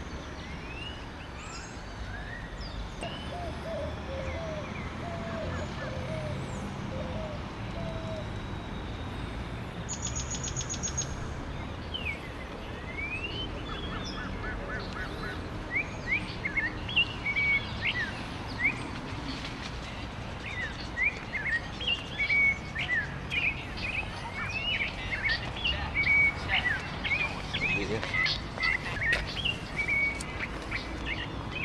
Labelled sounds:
Clay-colored Thrush (Turdus grayi)
- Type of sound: song